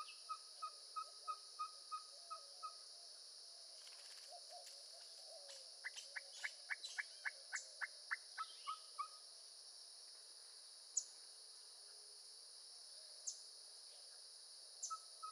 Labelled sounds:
Ferruginous Pygmy Owl (Glaucidium brasilianum)